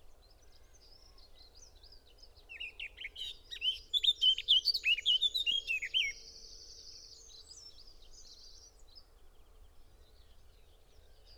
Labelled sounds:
Eurasian Blackcap (Sylvia atricapilla)
- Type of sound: song